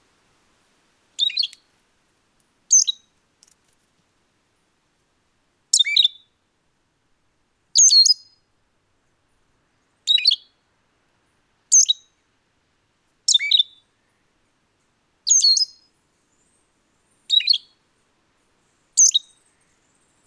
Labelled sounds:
Large-footed Finch (Pezopetes capitalis)
- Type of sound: song